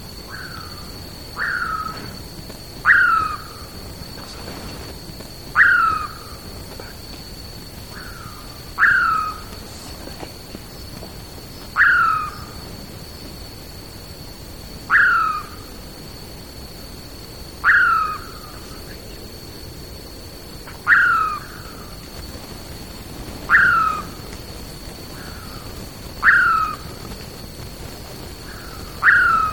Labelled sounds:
Ocellated Poorwill (Nyctiphrynus ocellatus)
- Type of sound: call
- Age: adult
- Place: Goiânia, Brazil
- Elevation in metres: 860
- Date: 2023-02-04 04:30
- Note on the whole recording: 4 e 30 da manha - Com Prof. Jayrson Oliveira - Floresta Semedecidua com grotas cercada por cerradão - Tres indivíduos vocalizando - Madrugada de Lua Cheia. Parque estadual Altamiro de Moura Pacheco, trilha do Tamanduá